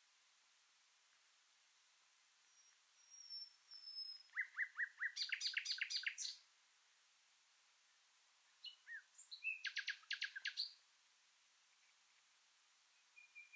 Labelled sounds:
Common Nightingale (Luscinia megarhynchos)
- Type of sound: song